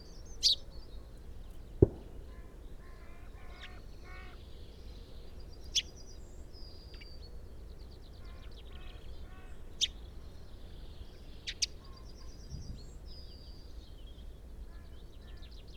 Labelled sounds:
Eurasian Tree Sparrow (Passer montanus)
- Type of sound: call